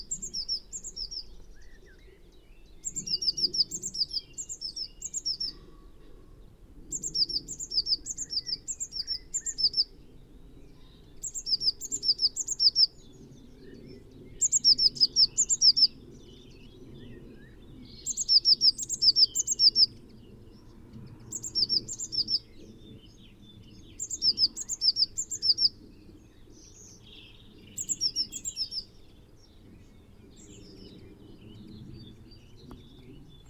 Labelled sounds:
Eurasian Blue Tit (Cyanistes caeruleus)
- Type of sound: call
- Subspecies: obscurus
- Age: adult
- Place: Ryedale District (near West Lutton), North Yorkshire, England, United Kingdom
- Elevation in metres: 100
- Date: 2022-05-06 07:02